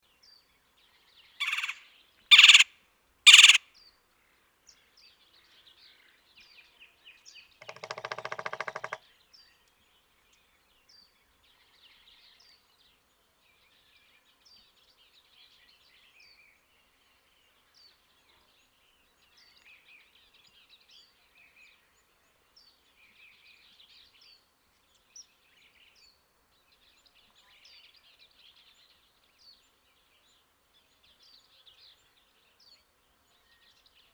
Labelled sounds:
Golden-fronted Woodpecker (Melanerpes aurifrons)
- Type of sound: call, drumming
- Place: Rio Grande Village, Big Bend National Park, Brewster Co., Texas, United States
- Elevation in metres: 550
- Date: 2013-04-15 08:30
- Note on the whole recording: natural vocalizations; drums and 'rolling' calls from a male bird sitting mid-way up a large cottonwood in a fairly open riparian area